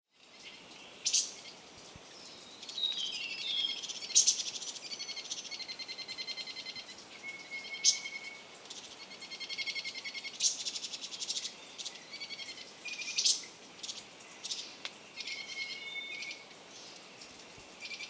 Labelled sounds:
Yunnan Fulvetta (Alcippe fratercula)
- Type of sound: alarm call
- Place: Baihualing, Gaoligong Shan, Yunnan, China
- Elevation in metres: 1700
- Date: 2008-05-23 07:40